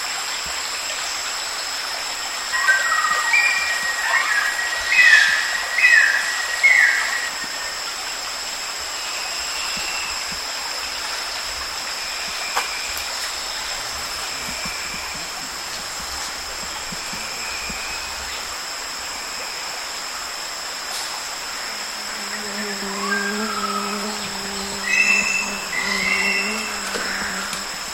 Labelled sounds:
Dusky Megapode (Megapodius freycinet)
- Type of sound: song
- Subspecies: quoyii
- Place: Weda, Central Halmahera, North Maluku, Indonesia
- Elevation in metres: 200
- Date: 2013-09-16 09:00